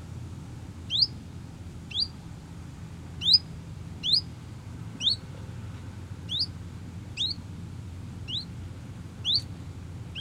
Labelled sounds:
Common Chiffchaff (Phylloscopus collybita)
- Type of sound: call